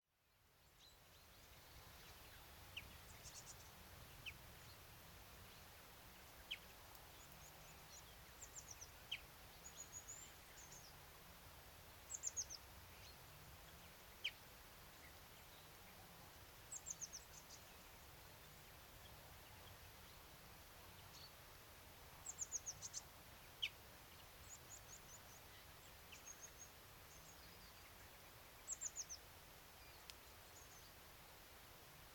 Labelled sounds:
Common Chaffinch (Fringilla coelebs)
- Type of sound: call, flight call
- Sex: female
- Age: adult
- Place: Valle del Guadiato (near Villaviciosa de Córdoba), Córdoba, Andalucía, Spain
- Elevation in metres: 320
- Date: 2023-12-22
- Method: in the hand